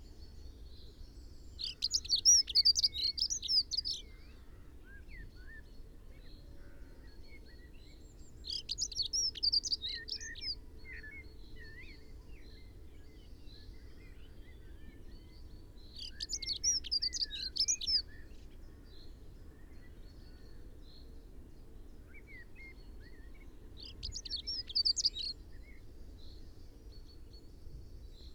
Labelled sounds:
Dunnock (Prunella modularis)
- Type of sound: song